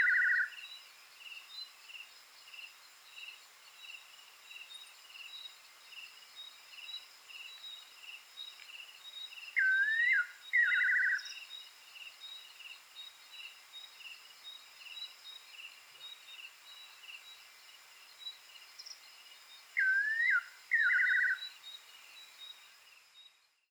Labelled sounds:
Black-shouldered Nightjar (Caprimulgus nigriscapularis)
- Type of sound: song